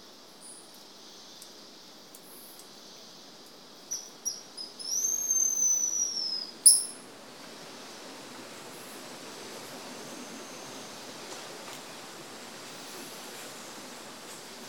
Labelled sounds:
Red-capped Manakin (Ceratopipra mentalis)
- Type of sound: song